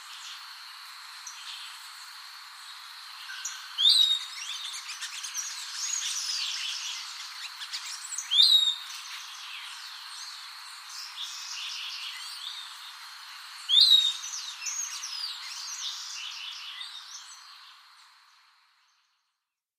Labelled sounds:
Piratic Flycatcher (Legatus leucophaius)
- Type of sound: call
- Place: Fazenda Angelim, Ubatuba, SP, Brazil
- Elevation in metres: 30
- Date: 2015-10-06 06:00